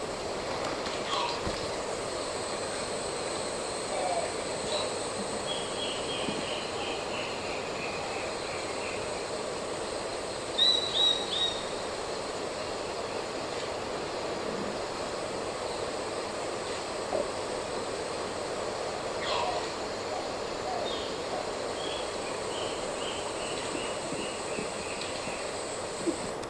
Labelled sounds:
Trumpet Manucode (Phonygammus keraudrenii)
- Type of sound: call
- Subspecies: gouldii
- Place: Iron Range National Park, QLD, Australia
- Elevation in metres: 90
- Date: 2020-01-08 10:00
- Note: Sat atop a dead snag and calling, with nuchal crest spread out and wings drooped in some sort of display on the second call here